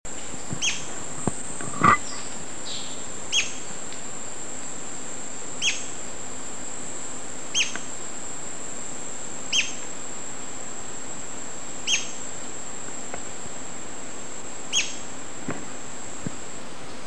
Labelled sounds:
White-crested Spadebill (Platyrinchus platyrhynchos)
- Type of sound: call
- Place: Cristalino Jungle Lodge, MT, Brazil